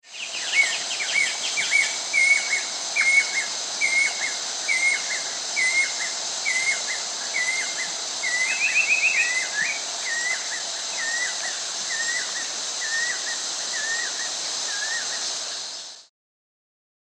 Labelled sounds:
Banded Kingfisher (Lacedo pulchella)
- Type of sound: song
- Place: Danum Valley, Sabah, Borneo, Malaysia